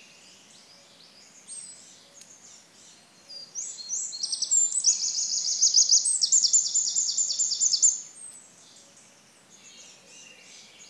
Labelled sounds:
Eurasian Wren (Troglodytes troglodytes)
- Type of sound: song